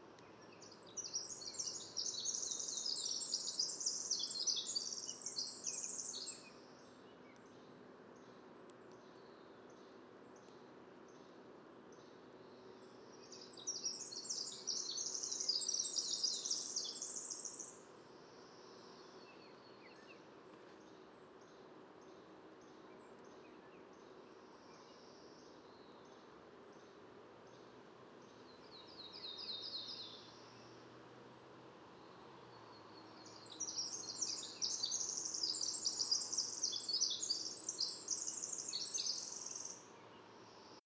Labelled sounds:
Pacific Wren (Troglodytes pacificus)
- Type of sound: song